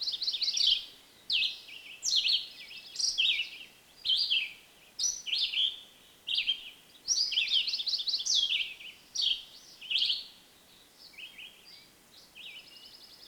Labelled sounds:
Red-eyed Vireo (Vireo olivaceus)
- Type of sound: song